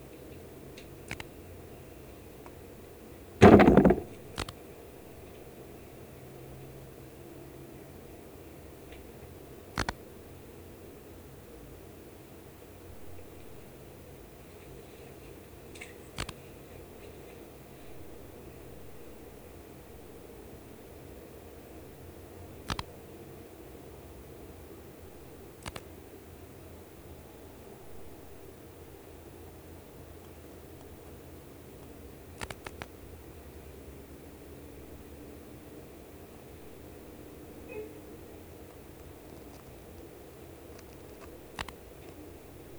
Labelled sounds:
Poecilimon bilgeri
- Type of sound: calling song